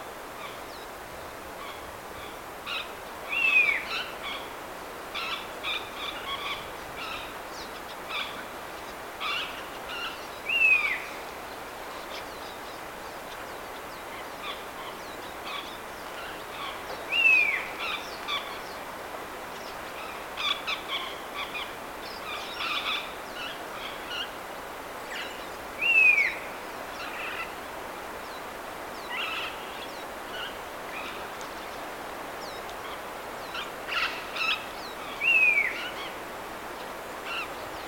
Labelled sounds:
Fuertes's Parrot (Hapalopsittaca fuertesi)